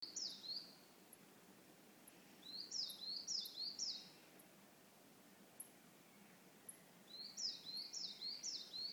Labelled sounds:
Coal Tit (Periparus ater)
- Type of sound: song
- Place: Capileira, Granada, Andalucía, Spain
- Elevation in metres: 1400
- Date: 2010-05-06 04:30
- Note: This is a slight variation on the previous song posted - this is the same bird recorded only a minute or so after the previous recording. This bird was singing somewhere very near the bus stop in Capileira, Spain, in La Alpujarra mountain region. It was well before sunrise (very dark), though there were a few streetlights on. There was only the one bird singing, no other birds were heard in response